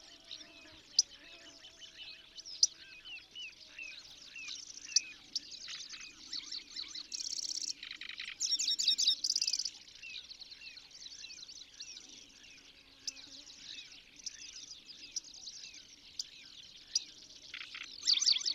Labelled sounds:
Pallas's Grasshopper Warbler (Helopsaltes certhiola)